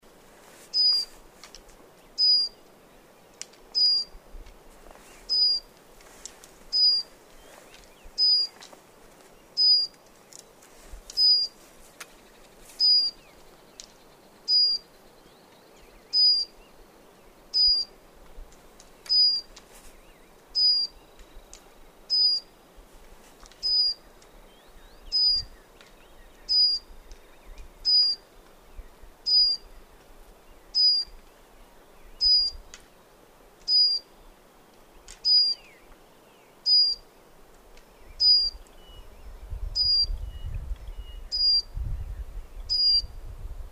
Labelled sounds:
Taiwan Fulvetta (Fulvetta formosana)
- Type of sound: call
- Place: Alishan Township, Chiayi County, Taiwan Province, Taiwan
- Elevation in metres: 2700
- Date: 2015-06-29 06:14